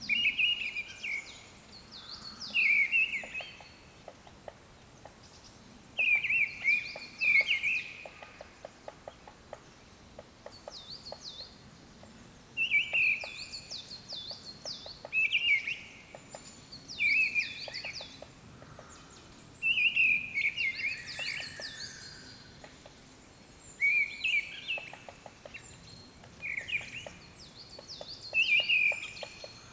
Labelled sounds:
Mistle Thrush (Turdus viscivorus)
- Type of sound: song